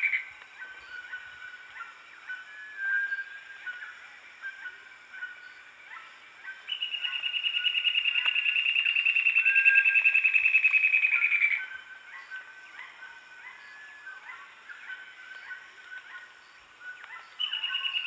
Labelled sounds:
White-browed Antbird (Myrmoborus leucophrys)